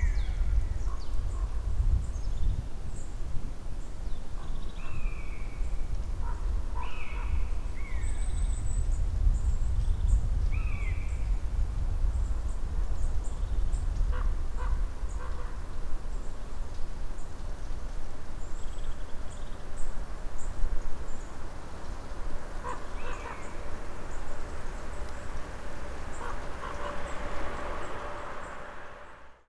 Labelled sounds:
Northern Raven (Corvus corax)